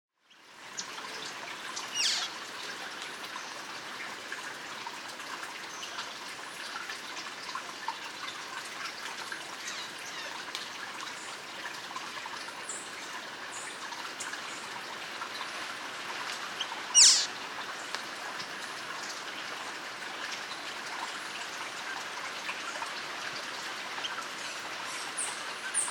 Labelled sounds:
Slaty Antwren (Myrmotherula schisticolor)
- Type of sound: call
- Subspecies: schisticolor
- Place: Altos del Maria area, Panama
- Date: 2015-02-27 8:00